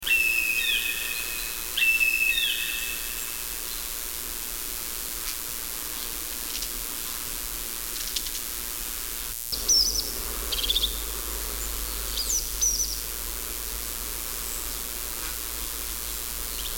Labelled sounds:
Northern Goshawk (Accipiter gentilis)
- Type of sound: Call
- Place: Takenetorp, Högboda, Värmland, Sweden
- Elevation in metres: 20
- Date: 1991-07-25 12:00
- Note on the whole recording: Young begging